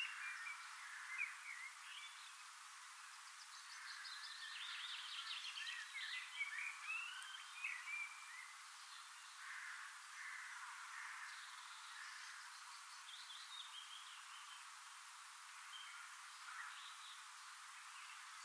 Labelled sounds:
Willow Warbler (Phylloscopus trochilus)
- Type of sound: song